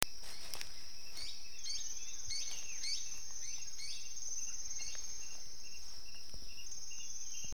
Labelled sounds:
Saffron-headed Parrot (Pyrilia pyrilia)
- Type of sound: flight call
- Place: Cerro de la Paz, nr. Serrania de los Yariguies, mun. Zapatoca Santande, Colombia
- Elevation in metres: 1000